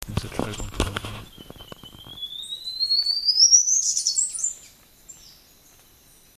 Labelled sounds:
Yungas Warbler (Basileuterus punctipectus)
- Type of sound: song
- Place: Urpuma, Sandillani, PNN Cotapata, La Paz, Bolivia
- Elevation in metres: 1950